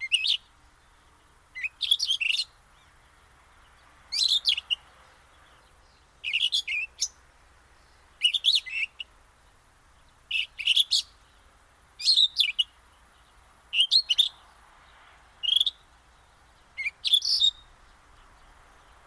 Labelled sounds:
Rufous-tailed Scrub Robin (Cercotrichas galactotes)
- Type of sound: song